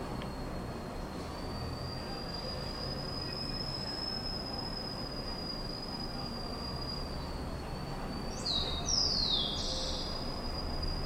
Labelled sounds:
Rufous-collared Sparrow (Zonotrichia capensis)
- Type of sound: song